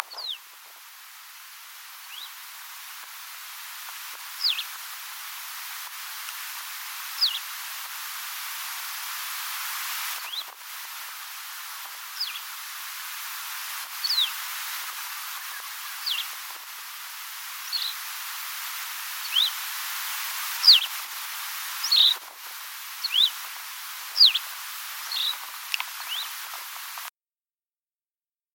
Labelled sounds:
Long-billed Pipit (Anthus similis)
- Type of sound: song
- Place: Mount Amassa, Israel
- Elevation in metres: 750
- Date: 2020-01-30 10:00